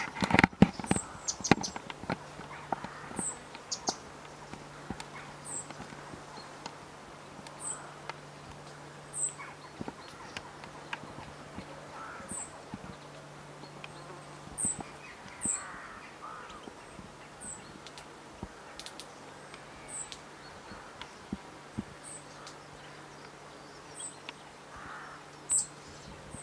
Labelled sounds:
Spotted Flycatcher (Muscicapa striata)
- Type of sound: begging call, call
- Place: Clashaganniv, County Cork, Ireland
- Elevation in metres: 30
- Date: 2018-07-12 08:04